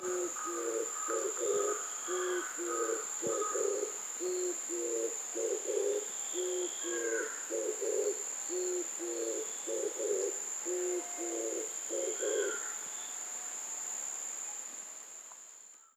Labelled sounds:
Oriental Turtle Dove (Streptopelia orientalis)
- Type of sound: song
- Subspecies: stimpsoni
- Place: Kinsakubaru, Amami-Oshima, Kagoshima Prefecture, Japan
- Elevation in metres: 320
- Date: 2014-08-30 09:00